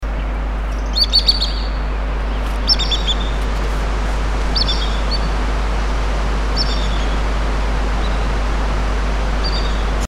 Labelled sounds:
Ibisbill (Ibidorhyncha struthersii)
- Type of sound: flight call
- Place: nr Foping town, Shaanxi, China
- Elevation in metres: 1000
- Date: 2012-05-24 16:50
- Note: Pair calling as they flew past along the river. Altitude unknown